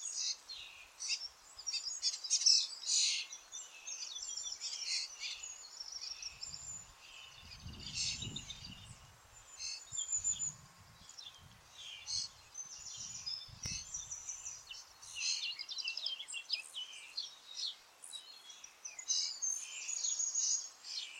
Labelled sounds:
Spotless Starling (Sturnus unicolor)